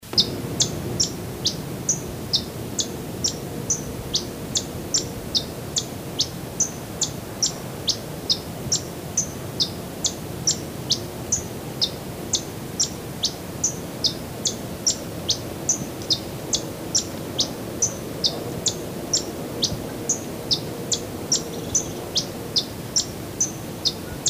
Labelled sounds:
White-vented Violetear (Colibri serrirostris)
- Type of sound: song
- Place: RPPN Morro das Árvores, Poços de Caldas, Minas Gerais state, Brazil
- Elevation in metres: 1300
- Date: 2008-07-17 10:15